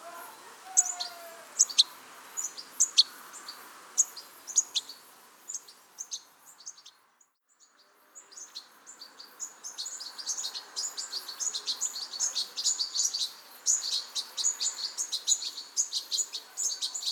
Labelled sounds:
European Goldfinch (Carduelis carduelis)
- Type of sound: song